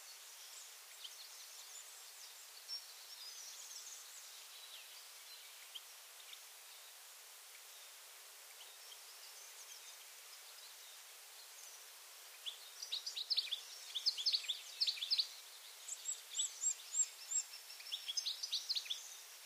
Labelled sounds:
European Goldfinch (Carduelis carduelis)